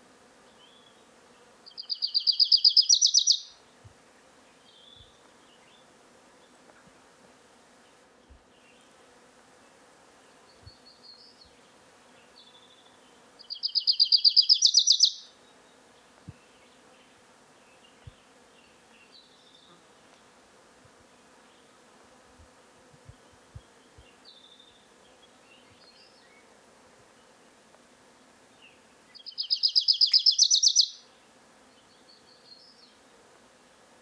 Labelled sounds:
Grace's Warbler (Setophaga graciae)
- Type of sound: song